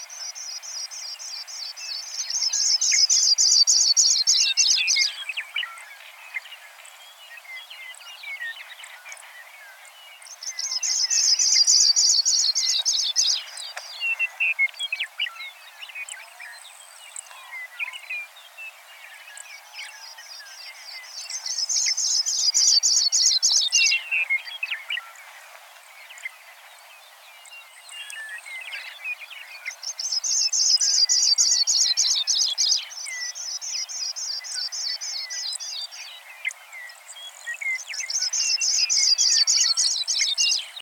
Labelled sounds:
Sprague's Pipit (Anthus spragueii)
- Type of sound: song